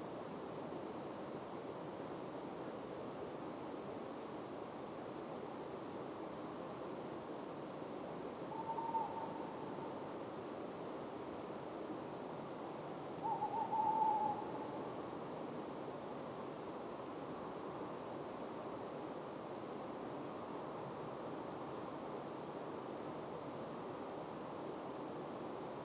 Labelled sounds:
Tawny Owl (Strix aluco)
- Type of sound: song